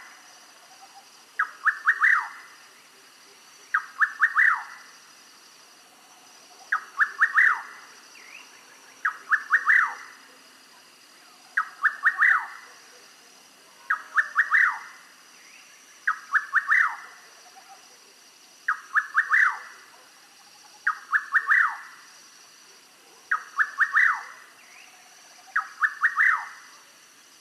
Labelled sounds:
Rufous Nightjar (Antrostomus rufus)
- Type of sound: song